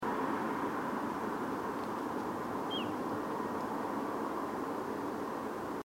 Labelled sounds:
Little Ringed Plover (Charadrius dubius)
- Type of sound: call
- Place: Thurrock (near Chafford Hundred), Essex, England, United Kingdom
- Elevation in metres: 30
- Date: 2017-07-17 00:30